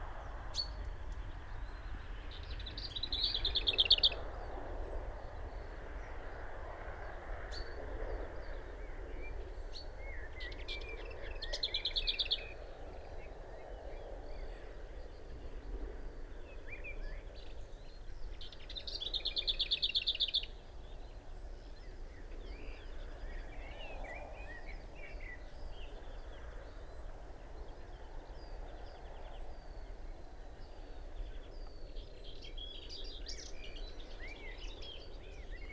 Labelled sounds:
Lesser Whitethroat (Curruca curruca)
- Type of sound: song
- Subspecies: curruca
- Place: Ryedale District (near Helperthorpe), North Yorkshire, England, United Kingdom
- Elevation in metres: 80
- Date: 2023-05-09 07:30